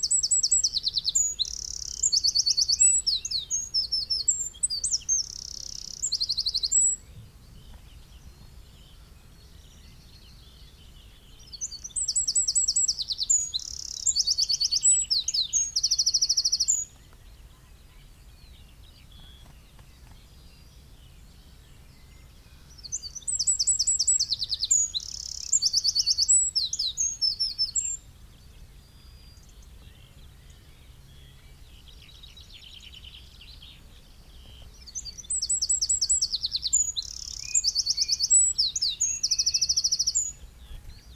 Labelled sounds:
Eurasian Wren (Troglodytes troglodytes)
- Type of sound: song